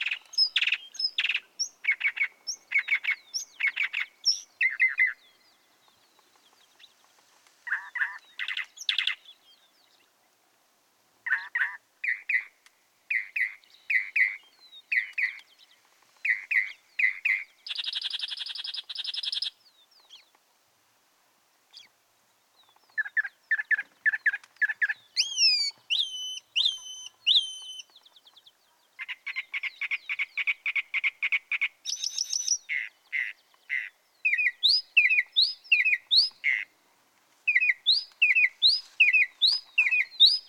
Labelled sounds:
Patagonian Mockingbird (Mimus patagonicus)
- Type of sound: song